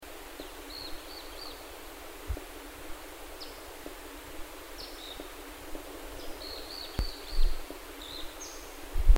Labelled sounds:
Grey-rumped Swift (Chaetura cinereiventris)
- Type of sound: flight call
- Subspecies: cinereiventris
- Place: Monte Alegre, Telêmaco Borba, Paraná, Brazil
- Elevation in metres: 850
- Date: 2011-10-12 06:30
- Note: FNJV 29449 - Casa da Floresta